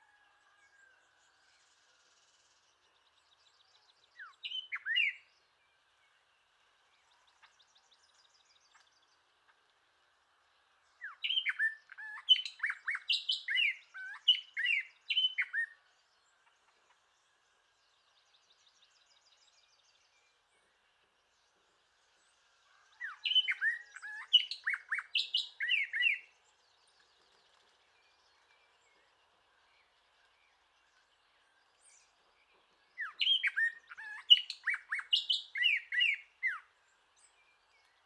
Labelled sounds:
Blue Mockingbird (Melanotis caerulescens)